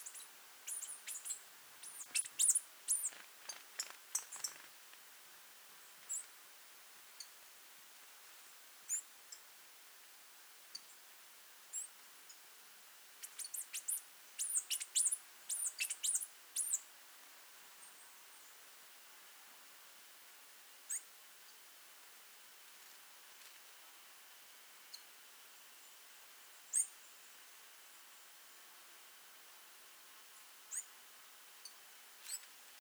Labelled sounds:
Lacrimose Mountain Tanager (Anisognathus lacrymosus)